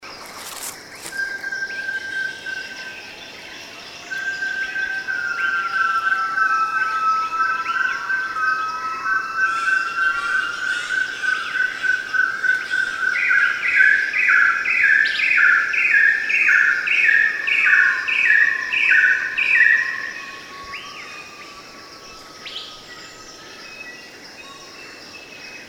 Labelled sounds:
Green-legged Partridge (Tropicoperdix chloropus)
- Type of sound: song
- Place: Cát Tiên National Park, Tân Phú, Dong Nai, Vietnam
- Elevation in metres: 130
- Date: 2018-03-24 06:50